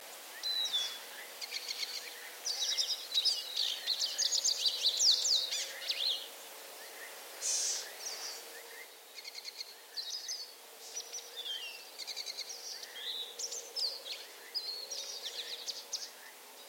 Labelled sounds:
Lesser Goldfinch (Spinus psaltria)
- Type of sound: song
- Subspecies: hesperophilus
- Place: Bill Williams River NWR, Arizona, United States
- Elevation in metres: 150
- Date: 2013-02-01 08:30
- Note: In this clip mimics (in order) House Wren, House Sparrow, Cassin's Vireo, Ladder-backed Woodpecker, Western Wood-Pewee, Verdin, House Finch, Killdeer, and American Goldfinch, in addition to a few I can't identify. An Audubon's Warbler call could have been the goldfinch or an actual Audubon's Warbler